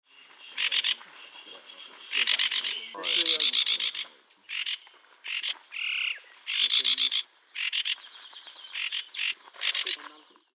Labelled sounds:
Blue Vanga (Cyanolanius madagascarinus)
- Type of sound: call
- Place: Toamasina Province; Andasibe-Mantadia National Park, Mantadia, Madagascar
- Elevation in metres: 950
- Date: 2015-10-26 06:12